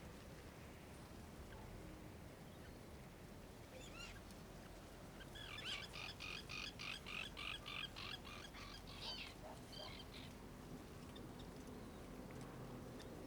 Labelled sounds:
Common Tern (Sterna hirundo)
- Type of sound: call
- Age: adult, uncertain
- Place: Gmina Rydzyna (near Dąbcze), leszczyński, wielkopolskie, Poland
- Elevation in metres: 90
- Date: 2020-08-14 18:00
- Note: Small water reservoir (ca. 40 ha). Pair of adult bird - resident at the reservoir for long period of time, trying to built a nest in that season but not breeding. Recorder Zoom H1N. No edit. The same birds as XC 623189